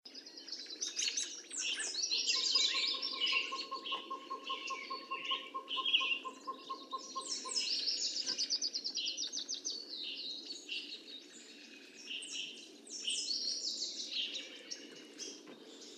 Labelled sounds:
Greater Roadrunner (Geococcyx californianus)
- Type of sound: female song
- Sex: female
- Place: San Bernardino National Wildlife Refuge, Cochise County, Arizona, United States
- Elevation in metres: 1100
- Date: 2019-03-23 07:10
- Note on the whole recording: attributed to females only?; Pieplow: "bark series"; other recording is XC463261; same bird as prior recording; not seen; vocalizing from under leafless, dense mesquite bosque